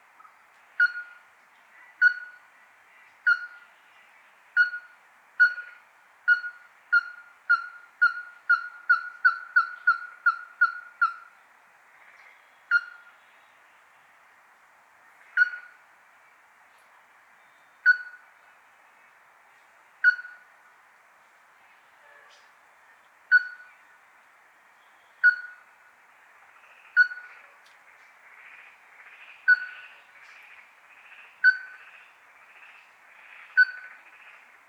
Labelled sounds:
Ruddy-breasted Crake (Zapornia fusca)